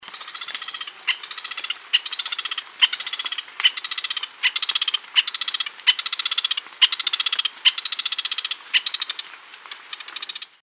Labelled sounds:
Bahia Spinetail (Synallaxis cinerea)
- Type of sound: Song
- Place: Road to Remanso, Lençóis, Chapada Diamantina, BA, Brazil
- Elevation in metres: 400
- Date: 2002-07-16 06:35
- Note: Humid forest. Excited but natural. This is Song B in our DVD-ROM 'Birds of Brazil'